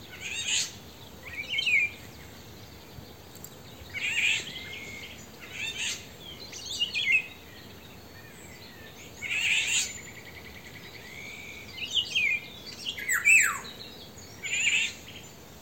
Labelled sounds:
Eurasian Golden Oriole (Oriolus oriolus)